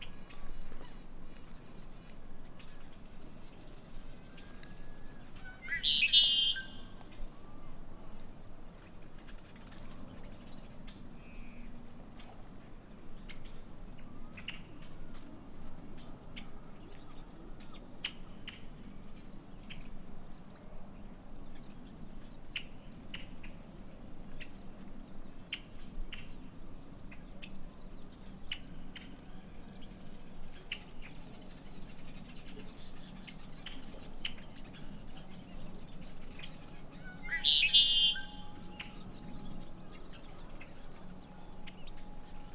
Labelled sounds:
Red-winged Blackbird (Agelaius phoeniceus)